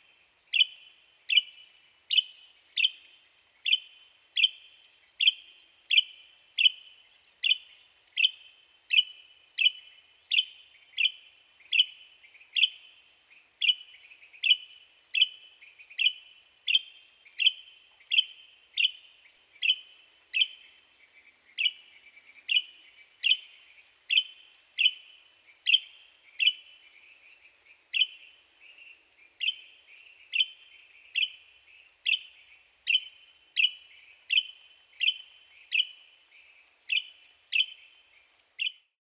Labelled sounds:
Carolina Wren (Thryothorus ludovicianus)
- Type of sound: call